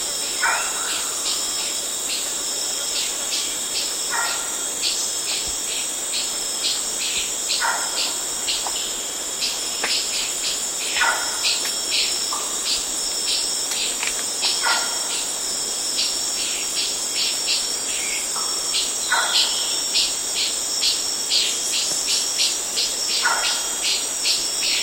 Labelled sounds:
Horsfield's Babbler (Malacocincla sepiaria)
- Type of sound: call
- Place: Tabin Wildlife Preserve, Lahad Datu, Sabah, Malaysia
- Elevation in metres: 280
- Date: 2013-08-24 10:00